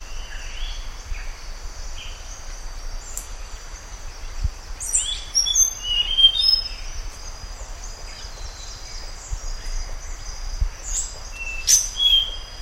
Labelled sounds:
Large Blue Flycatcher (Cyornis magnirostris)
- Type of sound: song
- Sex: male
- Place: Sri Pangnga National Park, Khura Buri District, Phang-nga, Thailand
- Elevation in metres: 280
- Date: 2015-02-11 17:00